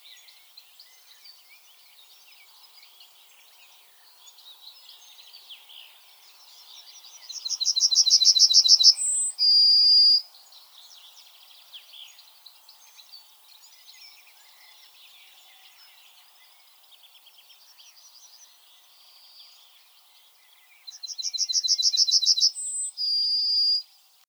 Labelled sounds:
Yellowhammer (Emberiza citrinella)
- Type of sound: song